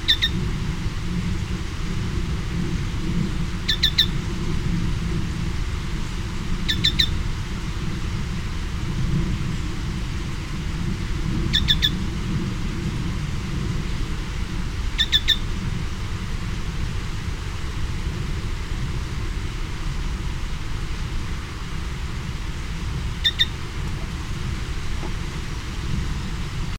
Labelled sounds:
Mouse-colored Tapaculo (Scytalopus speluncae)
- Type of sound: call